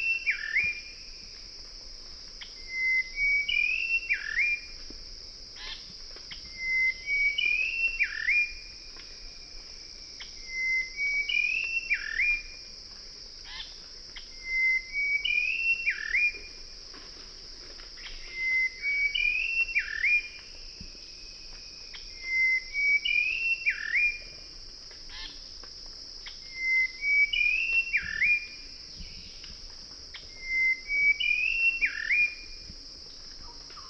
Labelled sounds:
Rusty Mouse-warbler (Origma murina)
- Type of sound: song